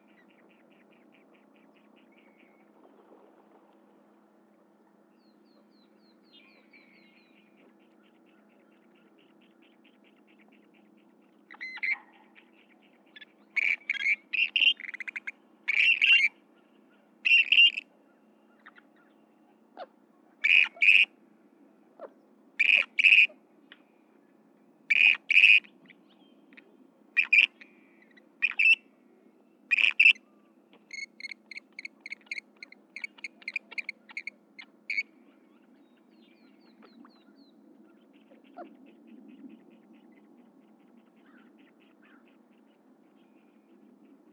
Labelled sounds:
Western Grebe (Aechmophorus occidentalis)